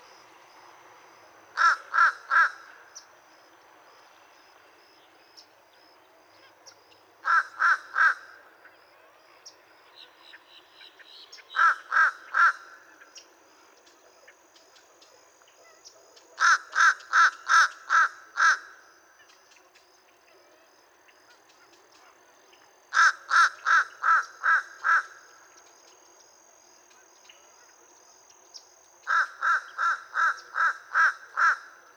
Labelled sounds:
Fish Crow (Corvus ossifragus)
- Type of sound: call